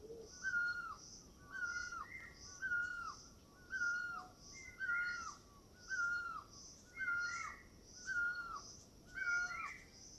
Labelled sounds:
Nepal Fulvetta (Alcippe nipalensis)